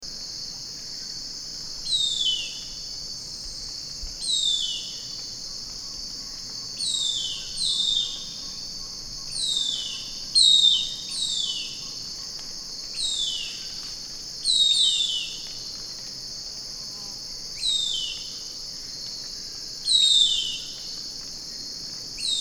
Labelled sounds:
Black-faced Hawk (Leucopternis melanops)
- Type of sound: call, song
- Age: adult
- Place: Saracá Taquera National Forest, State of Pará, Brazil
- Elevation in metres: 170
- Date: 2020-12-04 07:30